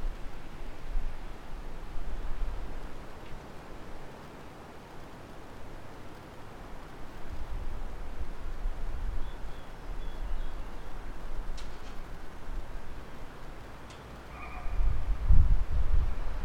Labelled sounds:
Tawny Owl (Strix aluco)
- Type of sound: song